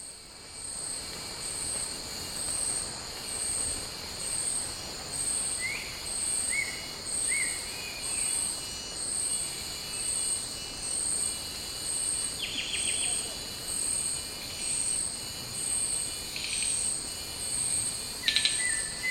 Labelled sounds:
Lawrence's Thrush (Turdus lawrencii)